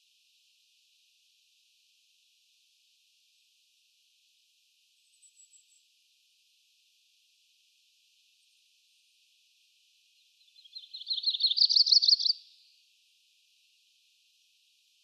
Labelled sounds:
Audubon's Warbler (Setophaga auduboni)
- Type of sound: song